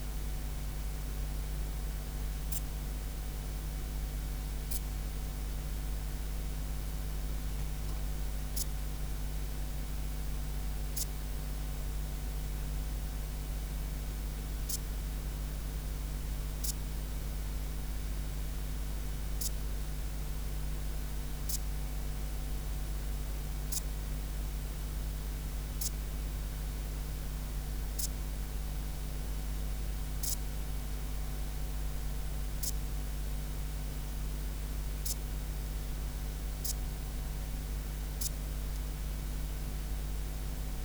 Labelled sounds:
Maquis Bush-cricket (Rhacocleis silvestrii)
- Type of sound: calling song